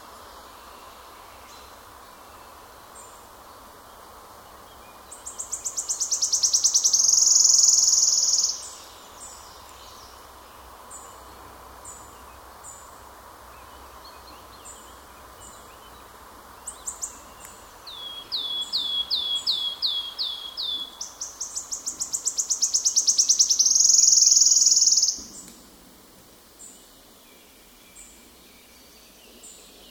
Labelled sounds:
Wood Warbler (Phylloscopus sibilatrix)
- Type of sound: song